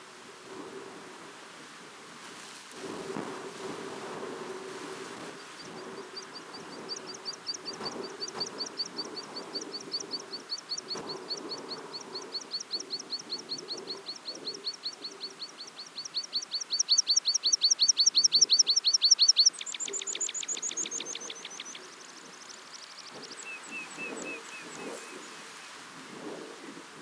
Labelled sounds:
Meadow Pipit (Anthus pratensis)